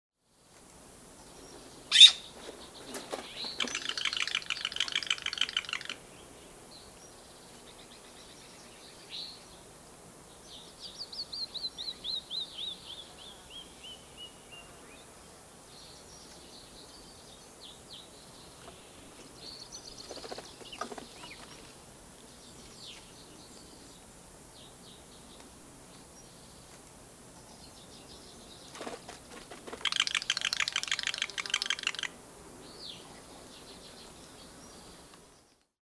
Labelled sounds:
Woodhouse's Scrub Jay (Aphelocoma woodhouseii)
- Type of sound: call
- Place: Hunter Canyon, Cochise County, Arizona, United States
- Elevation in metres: 1600
- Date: 2019-07-29 06:53